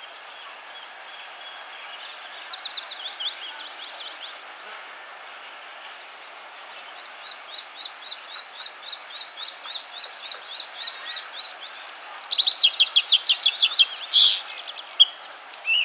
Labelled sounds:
Bluethroat (Luscinia svecica)
- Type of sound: song